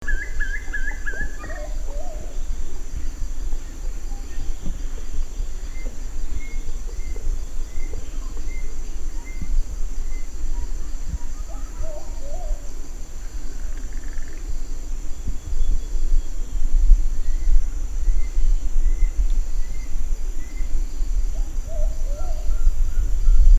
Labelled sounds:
Plumbeous Pigeon (Patagioenas plumbea)
- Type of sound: song
- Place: Ramal Icuriã, Assis Brasil, Acre, Brazil
- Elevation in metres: 320
- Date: 2013-06-26 08:00